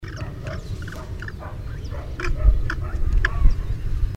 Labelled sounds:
Andean Goose (Chloephaga melanoptera)
- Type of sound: call
- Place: Estero Lampa, Chile
- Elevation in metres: 450
- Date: 2006-08-27
- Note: calls of flying birds